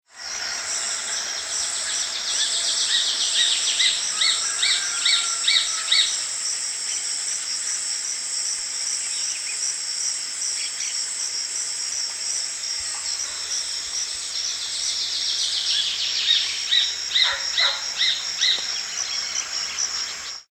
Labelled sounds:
Roadside Hawk (Rupornis magnirostris)
- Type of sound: call
- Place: Bellavista reserve, Victoria, Caldas, Colombia
- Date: 2009-12-27 17:30